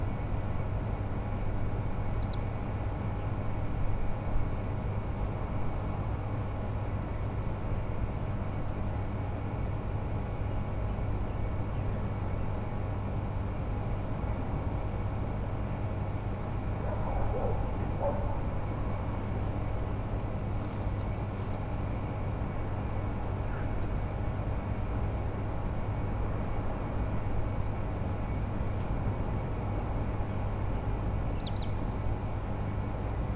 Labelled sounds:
Wood Sandpiper (Tringa glareola)
- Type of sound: nocturnal flight call
- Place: Fléron, Liège, Wallonie, Belgium
- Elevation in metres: 200
- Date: 2023-08-17 00:02